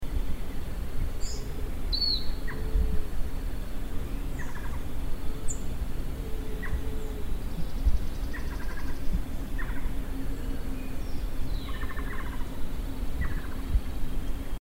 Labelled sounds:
Rufous Casiornis (Casiornis rufus)
- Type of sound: call
- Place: Três Lagoas, Mato Grosso do Sul, Brazil
- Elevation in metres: 320
- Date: 2011-08-17 06:30
- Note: Casa da Floresta - FNJV 29696